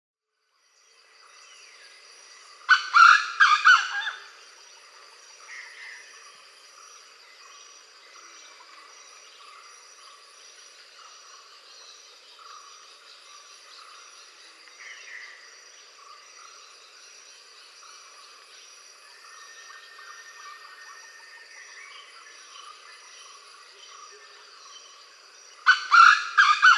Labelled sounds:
Grey Junglefowl (Gallus sonneratii)
- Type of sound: call
- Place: Idamalayer Dam Road, Idukki County, Kerala, India
- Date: 2017-04-10 7:15